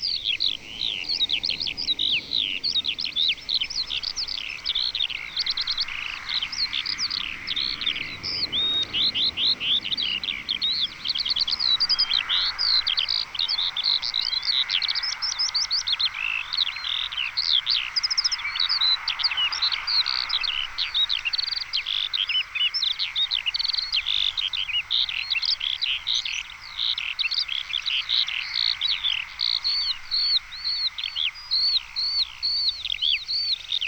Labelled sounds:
Eurasian Skylark (Alauda arvensis)
- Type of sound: song